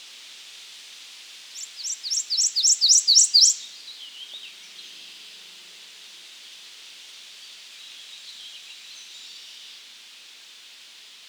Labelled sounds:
Prothonotary Warbler (Protonotaria citrea)
- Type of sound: song